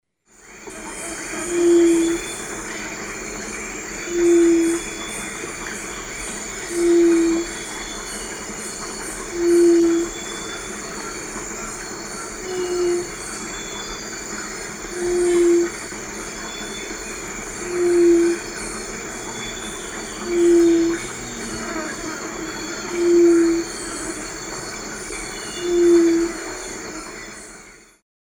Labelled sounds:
Ruddy Quail-Dove (Geotrygon montana)
- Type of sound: song
- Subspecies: montana
- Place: Esmeraldas: Playa de Oro, village and vicinity, Río Santiago, Ecuador
- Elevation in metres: 100
- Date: 1997-11-26